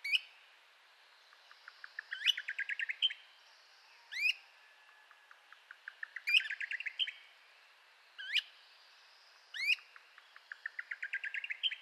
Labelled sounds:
Nutting's Flycatcher (Myiarchus nuttingi)
- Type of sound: dawn song